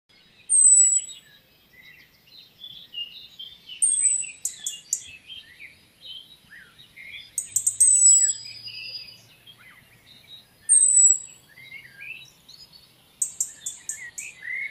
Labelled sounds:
European Robin (Erithacus rubecula)
- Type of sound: alarm call, call
- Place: Dahme-Spreewald (near Heidesee), Brandenburg, Germany
- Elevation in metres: 40
- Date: 2018-05-08 04:37